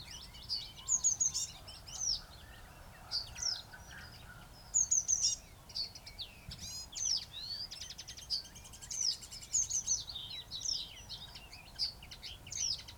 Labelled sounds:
Western Yellow Wagtail (Motacilla flava)
- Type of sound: call, flight call
- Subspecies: flavissima
- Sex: male
- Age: adult
- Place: Ryedale District (near Helperthorpe), North Yorkshire, England, United Kingdom
- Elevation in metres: 80
- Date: 2020-04-23 06:09
- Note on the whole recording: Yellow wagtail call ... Rode lavaliers through a pre-amp to Olympus LS 14 ... not filtered ... background noise ... mics clipped to twigs ... taken from extended recording